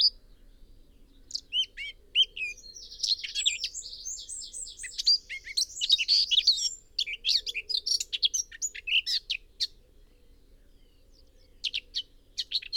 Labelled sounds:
Eurasian Blackcap (Sylvia atricapilla)
- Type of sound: song